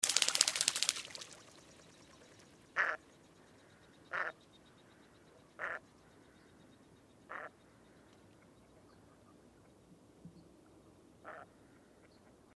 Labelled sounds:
Common Merganser (Mergus merganser)
- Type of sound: call
- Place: Middle Vistula River near Warsaw, Poland
- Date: 2009-11-29 12:40
- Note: call of flushed female